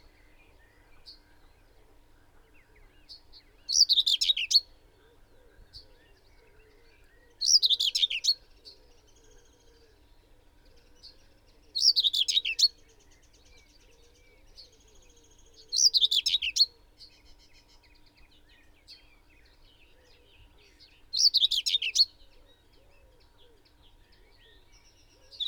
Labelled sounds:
Common Whitethroat (Curruca communis)
- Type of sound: song